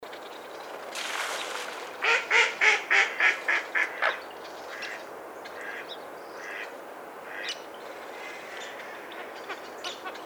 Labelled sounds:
Mallard (Anas platyrhynchos)
- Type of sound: call
- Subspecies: platyrhynchos
- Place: Sweetwater Wetlands, Pima County, Arizona, United States
- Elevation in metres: 700
- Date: 2018-01-12 12:23